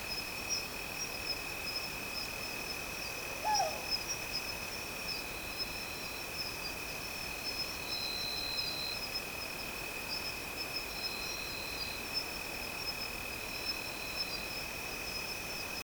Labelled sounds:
White-browed Owl (Athene superciliaris)
- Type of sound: song